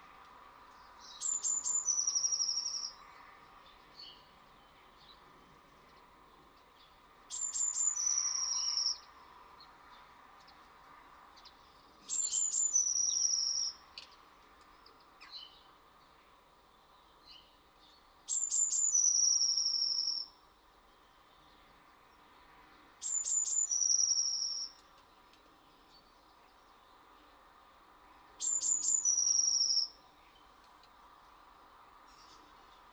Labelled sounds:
Eurasian Blue Tit (Cyanistes caeruleus)
- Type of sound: call, song
- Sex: male
- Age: adult
- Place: Rosslare Harbour, Wexford, County Wexford, Ireland
- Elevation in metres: 20
- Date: 2024-03-03 07:30